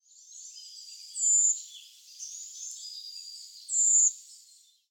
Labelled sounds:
Redwing (Turdus iliacus)
- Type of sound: call
- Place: Sisalde, Ames, A Coruña, Galicia, Spain
- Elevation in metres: 30
- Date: 2024-01-24 18:30
- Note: SNR 52 dB (ISO/ITU)